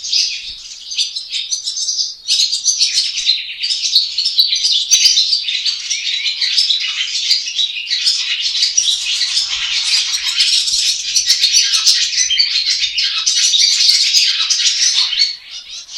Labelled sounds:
Barn Swallow (Hirundo rustica)